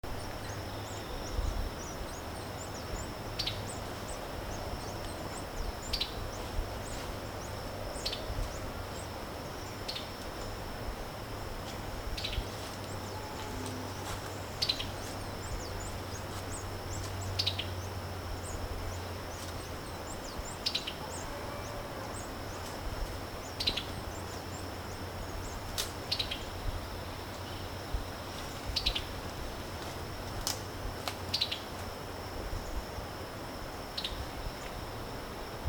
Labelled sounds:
Summer Tanager (Piranga rubra)
- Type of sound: call
- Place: Jericó, Antioquia, Colombia
- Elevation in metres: 1500
- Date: 2012-01-12 07:30